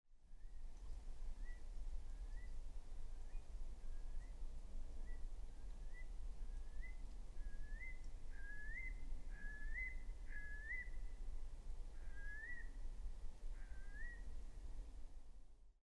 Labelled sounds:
Eurasian Curlew (Numenius arquata)
- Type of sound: flight call
- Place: Akcja Siemianowka Bird Ringing Station (near Siemianowka), Podlaskie Voivodeship, Poland
- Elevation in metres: 150
- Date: 2020-10-20 18:00